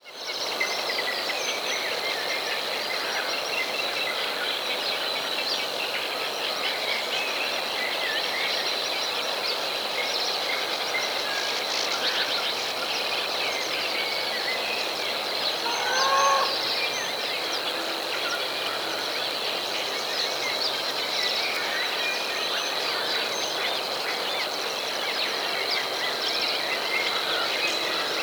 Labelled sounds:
Savi's Warbler (Locustella luscinioides)
- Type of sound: song
- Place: Viikki-Vanhankaupunginlahti, Helsinki, Uusimaa, Finland
- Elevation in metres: 0
- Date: 2022-06-07 04:25
- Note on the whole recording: Singing through morning choir